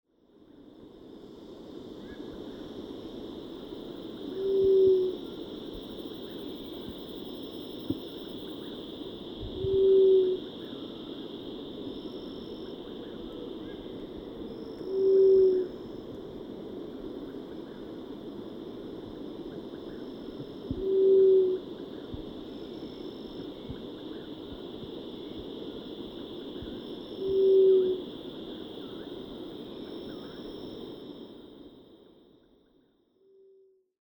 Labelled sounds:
Ruddy Quail-Dove (Geotrygon montana)
- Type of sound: song
- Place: Concepción, Misiónes, Argentina
- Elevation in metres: 220
- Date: 2017-11-19 19:30